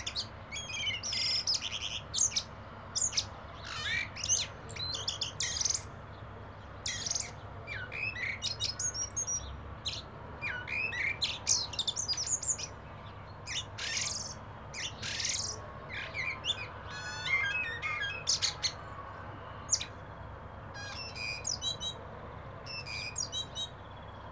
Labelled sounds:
Common Blackbird (Turdus merula)
- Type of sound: song